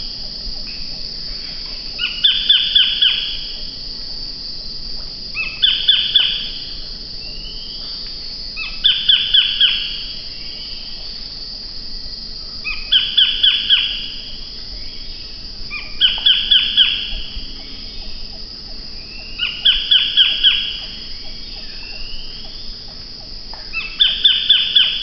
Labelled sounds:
Collared Kingfisher (Todiramphus chloris)
- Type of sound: call